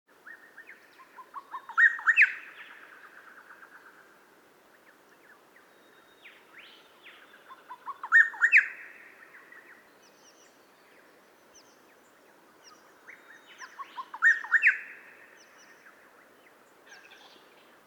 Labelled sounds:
Grey Shrikethrush (Colluricincla harmonica)
- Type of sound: song
- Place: Derwent Bridge, Walls of Jerusalem NP Tas, Australia
- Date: 2012-01-05 06:03